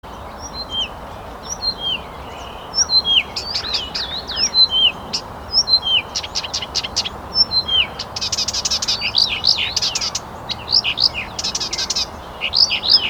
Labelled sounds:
Blyth's Reed Warbler (Acrocephalus dumetorum)
- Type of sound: song
- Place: Cheboksary, gorod Cheboksary, Республика Чувашская - Чувашия, Russian Federation
- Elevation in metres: 190
- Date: 2016-05-23 07:00